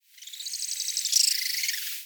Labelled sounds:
Buff-winged Cinclodes (Cinclodes fuscus)
- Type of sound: call, drumming
- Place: Tranque La Cadellada, Batuco, Región Metropolitana, Chile
- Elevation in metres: 500
- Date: 2019-06-23 11:30